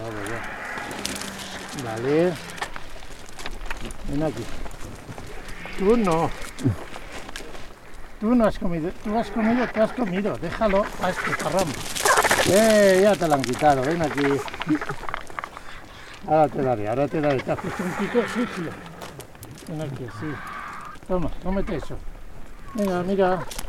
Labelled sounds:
Griffon Vulture (Gyps fulvus)
- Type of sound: call